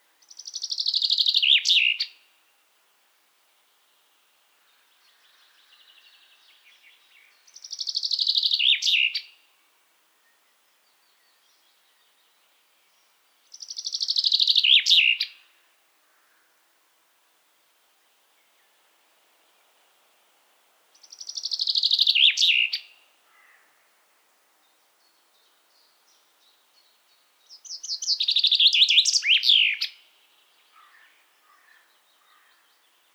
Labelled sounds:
Common Chaffinch (Fringilla coelebs)
- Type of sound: song